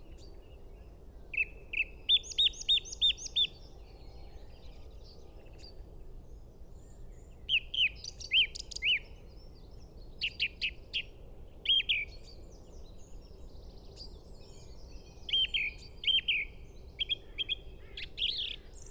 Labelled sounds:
Song Thrush (Turdus philomelos)
- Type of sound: song